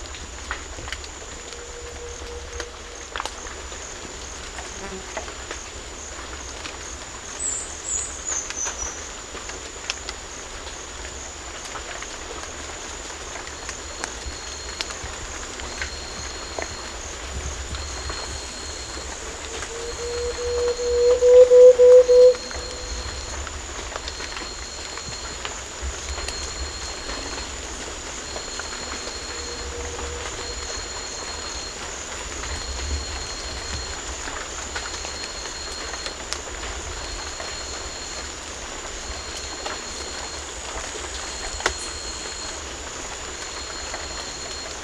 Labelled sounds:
Variegated Antpitta (Grallaria varia)
- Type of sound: song